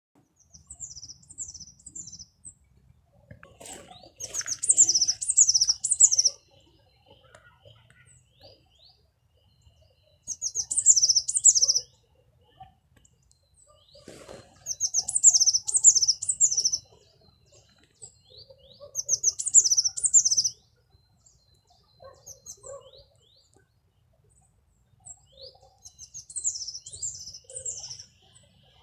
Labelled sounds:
Eurasian Blue Tit (Cyanistes caeruleus)
- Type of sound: song
- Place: Odorheiu Secuiesc, Municipiul Odorheiu Secuiesc, Județul Harghita, Romania
- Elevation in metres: 522
- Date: 2022-02-22 17:55